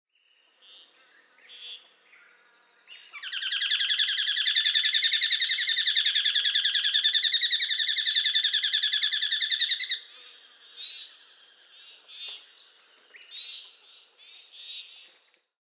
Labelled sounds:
White-plumed Honeyeater (Ptilotula penicillata)
- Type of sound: call
- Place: Gilgai Wetland, Pilliga, New South Wales, Australia
- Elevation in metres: 220
- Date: 2020-06-28 17:00